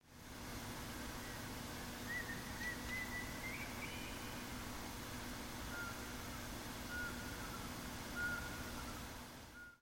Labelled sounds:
Eurasian Pygmy Owl (Glaucidium passerinum)
- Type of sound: call, song
- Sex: female, male
- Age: adult
- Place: Dresden, Sachsen, Germany
- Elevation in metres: 260
- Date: 2022-08-12 04:51